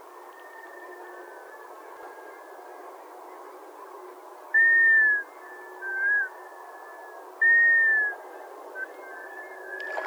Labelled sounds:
Black Scoter (Melanitta americana)